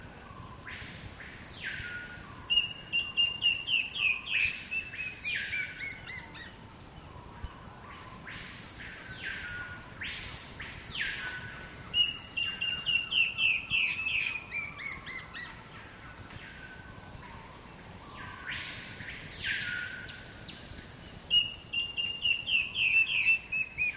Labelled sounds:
Imeri Warbling Antbird (Hypocnemis flavescens)
- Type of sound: song
- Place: San Carlos del Rio Negro, Amazonas, Venezuela
- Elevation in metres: 119
- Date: 1985-04-09